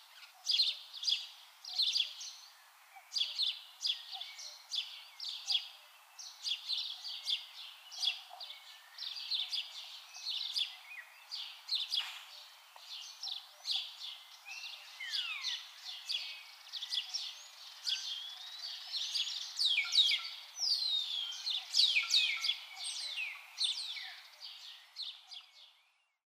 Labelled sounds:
Spotless Starling (Sturnus unicolor)
- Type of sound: song